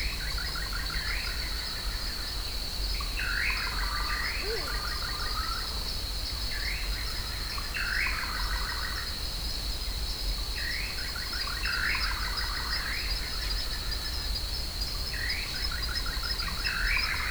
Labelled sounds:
Black-banded Owl (Strix huhula)
- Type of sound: song